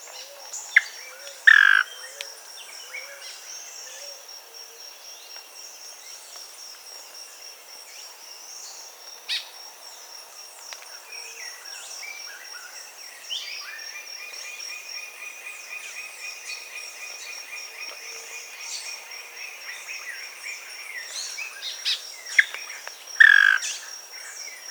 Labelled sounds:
Slaty-headed Tody-Flycatcher (Poecilotriccus sylvia)
- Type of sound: call, song
- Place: Mana Dulce, Cundinamarca, Colombia
- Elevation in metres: 380
- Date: 2020-06-13 06:30